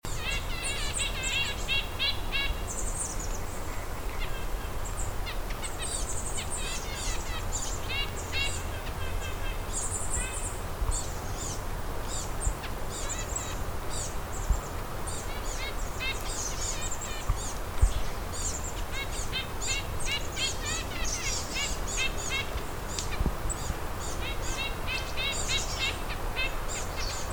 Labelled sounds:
Red-breasted Nuthatch (Sitta canadensis)
- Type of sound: call
- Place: Rocky Point Bird Observatory, Metchosin, Vancouver Island, BC, Canada
- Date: 2012-08-06 11:29